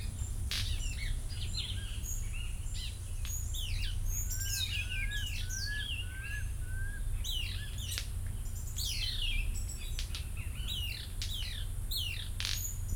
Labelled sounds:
Golden-collared Manakin (Manacus vitellinus)
- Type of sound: song